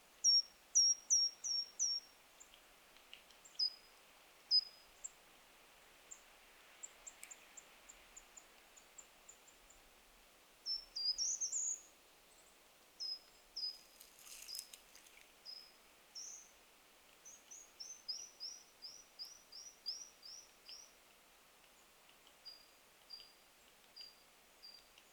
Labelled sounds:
Short-toed Treecreeper (Certhia brachydactyla)